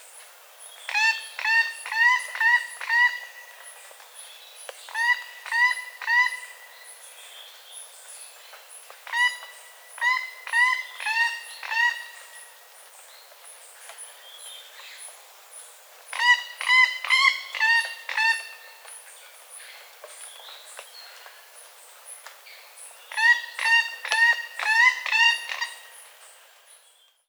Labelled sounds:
Plate-billed Mountain Toucan (Andigena laminirostris)
- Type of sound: song